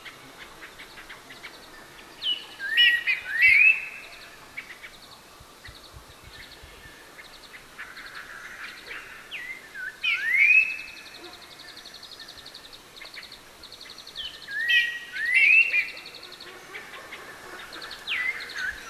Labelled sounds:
Tanzanian Illadopsis (Illadopsis distans)